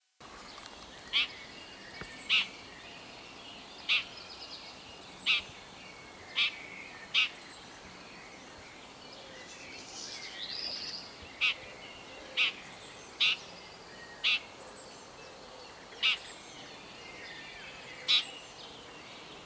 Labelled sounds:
Red-backed Shrike (Lanius collurio)
- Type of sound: call
- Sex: male
- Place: Riehen, Chrischonaweg (near Riehen), Basel-Stadt, Basel City, Switzerland
- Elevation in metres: 320
- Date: 2022-05-18 07:15